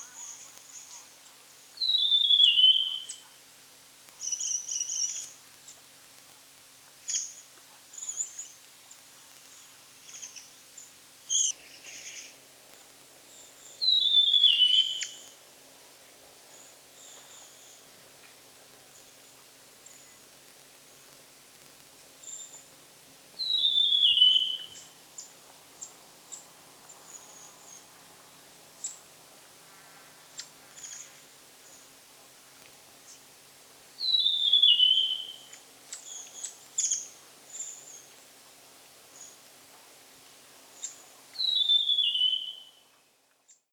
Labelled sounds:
Rufous Sibia (Heterophasia capistrata)
- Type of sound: song